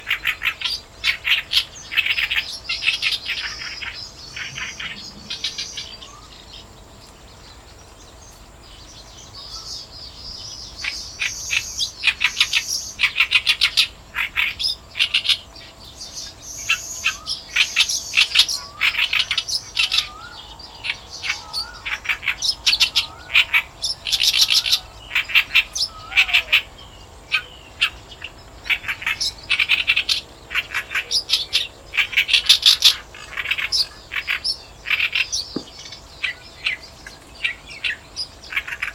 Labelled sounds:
Oriental Reed Warbler (Acrocephalus orientalis)
- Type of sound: song
- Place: Lat Krabang, Thailand
- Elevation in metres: 0
- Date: 2019-03-23 07:00